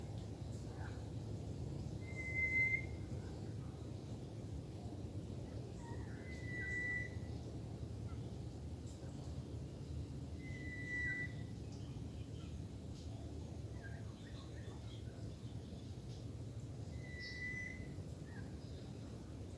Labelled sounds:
Mangrove Robin (Peneothello pulverulenta)
- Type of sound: song
- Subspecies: alligator
- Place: East Point, Darwin Municipality, Northern Territory, Australia
- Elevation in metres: 20
- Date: 2021-10-28 06:38